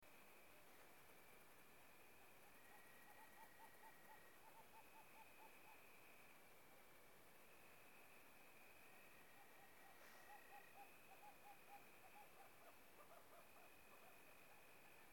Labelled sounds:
Whiskered Screech Owl (Megascops trichopsis)
- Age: juvenile
- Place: Miramundo, Chalatenango., El Salvador
- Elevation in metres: 2200
- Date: 2015-12-26 19:00
- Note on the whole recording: In total there were four birds, some of them, were making this strange sound, this could be a juvenile call. When the regular vocalization was made by another bird, the possible immature birds headed to the tree where the calling bird was perched